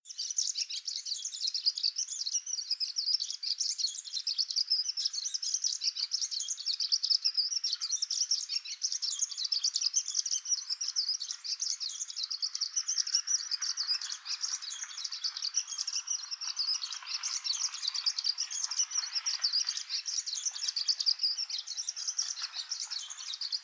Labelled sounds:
Grey-breasted Prinia (Prinia hodgsonii)
- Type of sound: song
- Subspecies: erro
- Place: Ban Natham, Vientiane Prefecture, Laos
- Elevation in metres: 170
- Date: 2020-04-12 07:15
- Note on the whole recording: Constant warble by a single bird singing from low dense vegetation